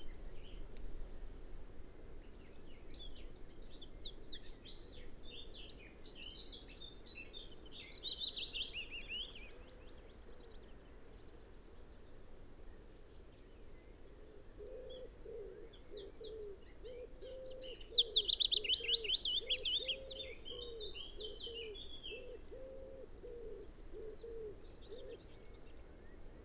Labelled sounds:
Willow Warbler (Phylloscopus trochilus)
- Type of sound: song